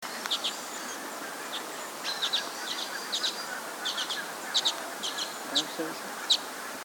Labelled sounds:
Common Redpoll (Acanthis flammea)
- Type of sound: flight call
- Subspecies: flammea
- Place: island Schiermonnikoog, Netherlands
- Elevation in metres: 0
- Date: 2013-09-28 08:30